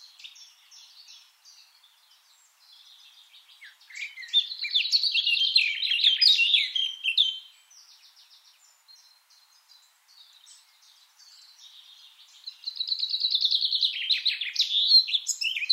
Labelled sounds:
Eurasian Blackcap (Sylvia atricapilla)
- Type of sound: song